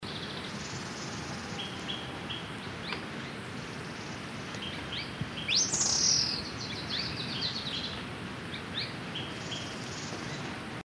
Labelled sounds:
Yellow-bellied Chat-Tyrant (Silvicultrix diadema)
- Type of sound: call
- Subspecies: gratiosa
- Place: Pichincha: Tandayapa ridge 3 km SSW Tandayapa, Ecuador
- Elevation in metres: 2300
- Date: 1997-05-03 08:15